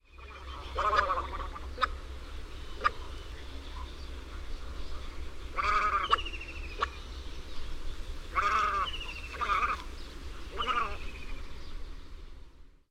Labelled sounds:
Little Egret (Egretta garzetta)
- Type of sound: call
- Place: Cairo, Egypt
- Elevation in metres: 10
- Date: 2010-05-10 07:00